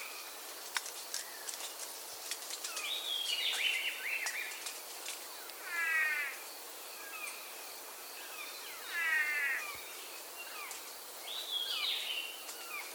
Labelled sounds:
Long-tailed Manakin (Chiroxiphia linearis)